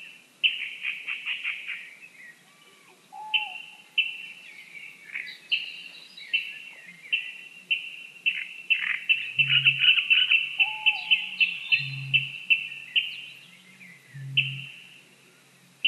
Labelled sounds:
Water Rail (Rallus aquaticus)
- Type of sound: song